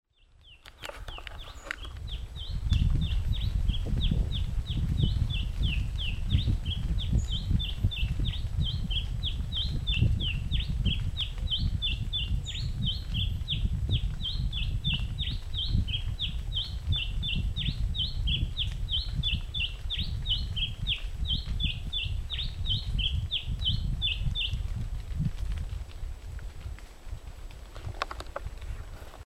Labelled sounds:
Mountain Thrush (Turdus plebejus)
- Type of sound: song
- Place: Parque Nacional Pico Bonito, Sector Sur - Corozal, Atlantida, Honduras
- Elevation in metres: 2100
- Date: 2012-06-07 12:00